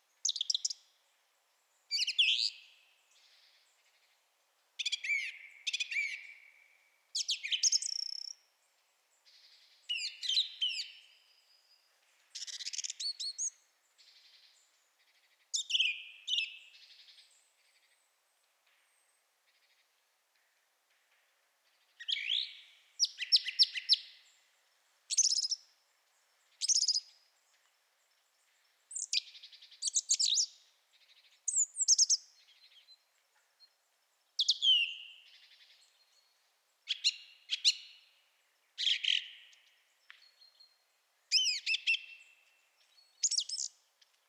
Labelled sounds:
Song Thrush (Turdus philomelos)
- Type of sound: song